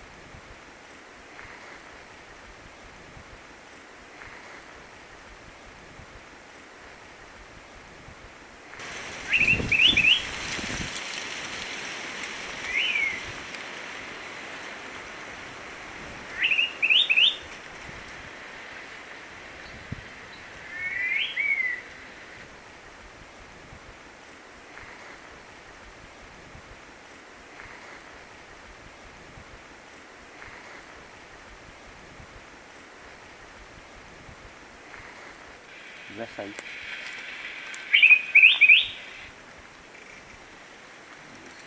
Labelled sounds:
Helmeted Manakin (Antilophia galeata)
- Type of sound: call